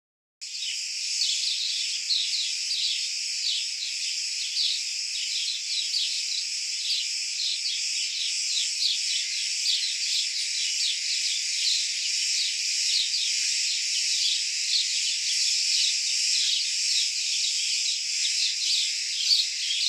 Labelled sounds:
Italian Sparrow (Passer italiae)
- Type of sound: call
- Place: Chania, Crete, Decentralized Administration of Crete, Greece
- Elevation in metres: 20
- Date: 2023-06-27 20:28